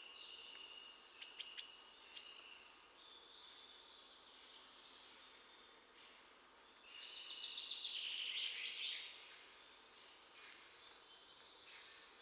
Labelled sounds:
Wood Warbler (Phylloscopus sibilatrix)
- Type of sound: alarm call